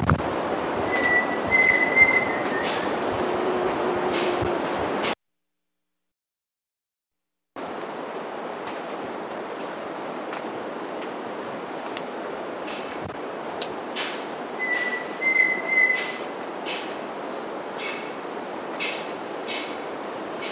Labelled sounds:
White-bellied Antpitta (Grallaria hypoleuca)